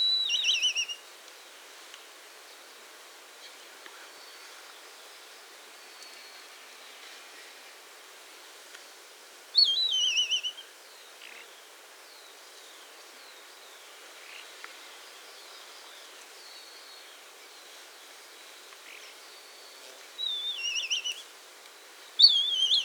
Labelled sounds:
Black Kite (Milvus migrans)
- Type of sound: begging call